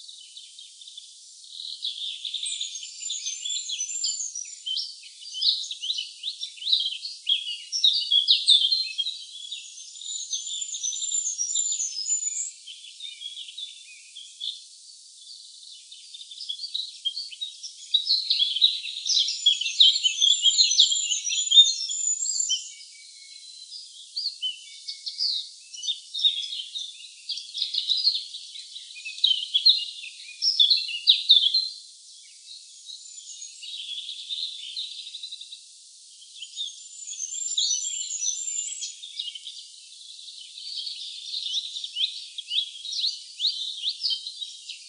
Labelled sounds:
Goldcrest (Regulus regulus)
- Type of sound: song